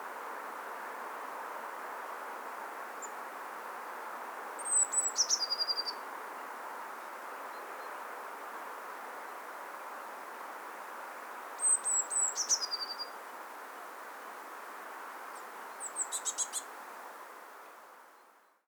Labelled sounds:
Eurasian Blue Tit (Cyanistes caeruleus)